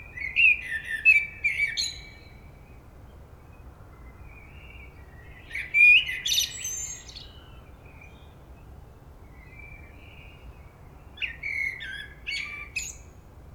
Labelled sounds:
Common Blackbird (Turdus merula)
- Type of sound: song